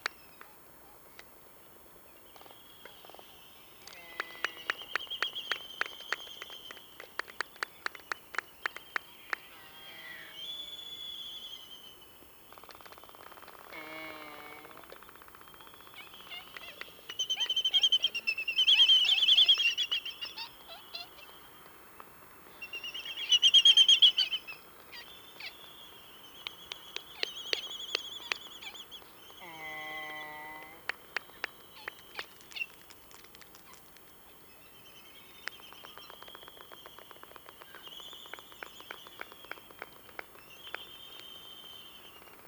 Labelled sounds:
Laysan Albatross (Phoebastria immutabilis)
- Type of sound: call